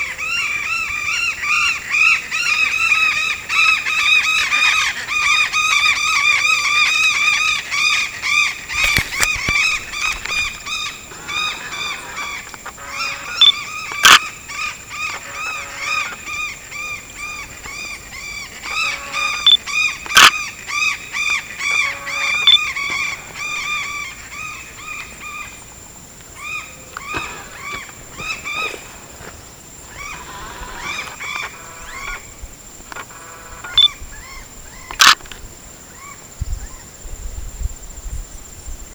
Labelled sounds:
Red-bellied Macaw (Orthopsittaca manilatus)
- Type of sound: flight call